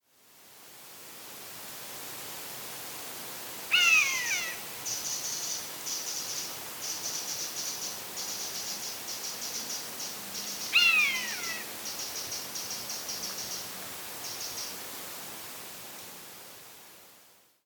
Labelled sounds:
Common Buzzard (Buteo buteo)
- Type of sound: flight call
- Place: Ripe di Civitella, TE, Italy
- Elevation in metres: 700
- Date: 2016-10-30 11:30
- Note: The raptor suddenly appears on the scene shouting its call and a tiny wren immediately screams frightened to death, not a great piece of recording but a curious gag